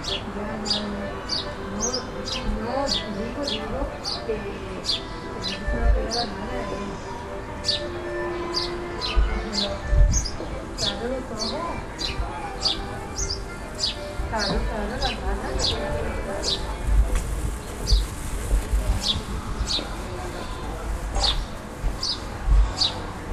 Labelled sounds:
House Sparrow (Passer domesticus)